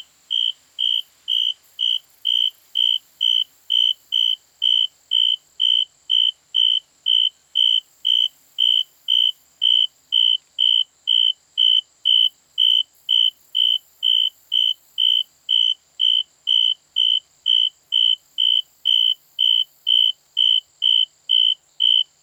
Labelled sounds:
Oecanthus euryelytra
- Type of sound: calling song